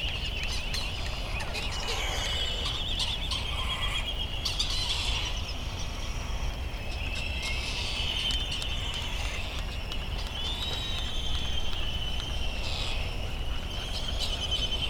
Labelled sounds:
Laysan Albatross (Phoebastria immutabilis)